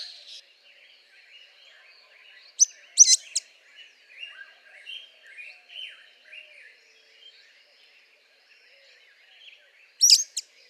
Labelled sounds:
Sulphur-bellied Flycatcher (Myiodynastes luteiventris)
- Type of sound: call